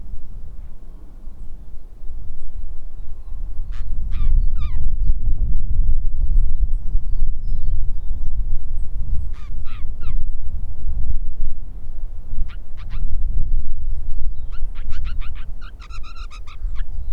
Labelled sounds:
Northern Mockingbird (Mimus polyglottos)
- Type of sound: song